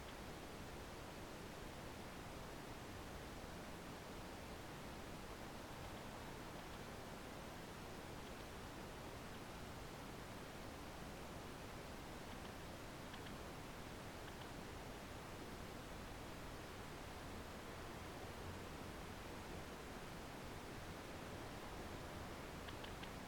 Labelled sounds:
Common Moorhen (Gallinula chloropus)
- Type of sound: nocturnal flight call
- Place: Great Britain (near Wallington), Greater London, England, United Kingdom
- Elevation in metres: 80
- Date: 2020-04-11 02:47
- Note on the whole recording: Unmodified. Recorded at night using Tascam DR-05x recorder and a Depusheng Shotgun Microphone. Likely to have been flying circuits as it returned at intervals across 6 minutes